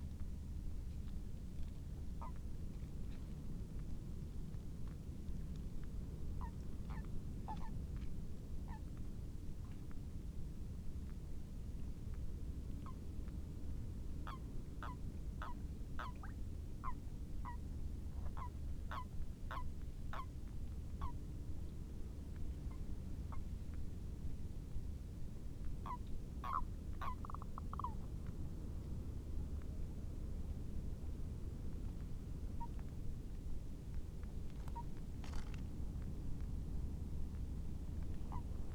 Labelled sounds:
Common Toad (Bufo bufo)
- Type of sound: advertisement call